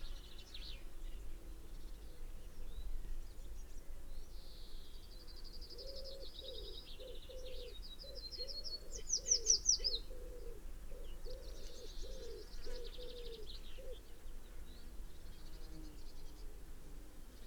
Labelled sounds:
Willow Warbler (Phylloscopus trochilus)
- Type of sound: song